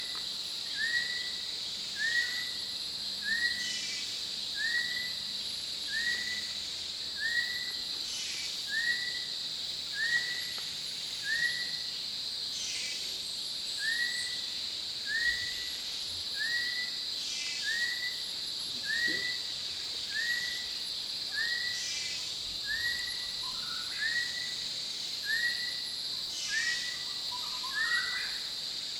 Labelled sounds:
Rufous-collared Kingfisher (Actenoides concretus)
- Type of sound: call
- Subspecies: borneanus
- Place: Rainforest Discovery Center, Sepilok, Sabah, Borneo, Malaysia
- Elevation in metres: 20
- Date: 2018-02-17 15:00